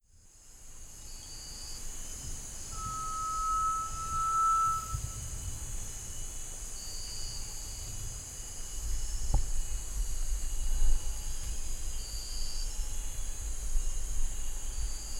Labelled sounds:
Garnet Pitta (Erythropitta granatina)
- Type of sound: song
- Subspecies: granatina
- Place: Sungai Wain Protection Forest, East Kalimantan, Borneo, Indonesia
- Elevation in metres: 30
- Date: 2016-11-07 11:00